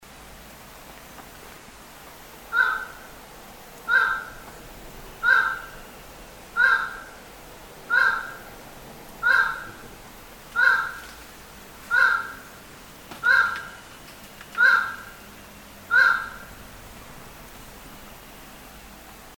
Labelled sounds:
Highland Tinamou (Nothocercus bonapartei)
- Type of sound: song
- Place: Entrada 1er Túnel Km 35 Florencia - Caquetá., Colombia
- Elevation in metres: 1900
- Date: 2021-04-20 09:30
- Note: Bosque húmedo premontano, se observa el individuo caminando sigilosamente , vocaliza con frecuencia. presencia de dos individuos